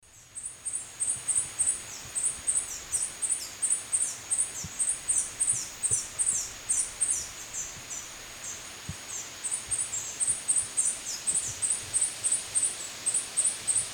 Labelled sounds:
Violet-headed Hummingbird (Klais guimeti)
- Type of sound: song
- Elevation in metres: 700
- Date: 2012-02-24